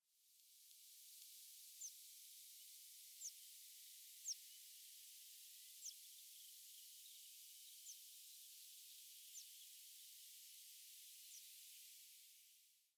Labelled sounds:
Buff-bellied Pipit (Anthus rubescens)
- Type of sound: flight call
- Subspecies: japonicus
- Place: Nanpu sea wall, Tangshan, Hebei, China
- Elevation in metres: 0
- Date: 2013-05-01 07:00
- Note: high flying migrant